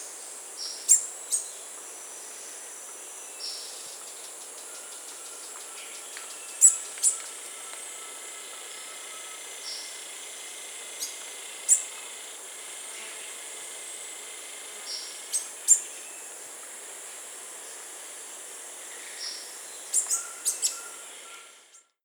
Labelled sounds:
Bay-headed Tanager (Tangara gyrola)
- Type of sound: call
- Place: Reserva Natural La Isla Escondida, Orito, Putumayo, Colombia
- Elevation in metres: 850
- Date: 2019-01-02 11:00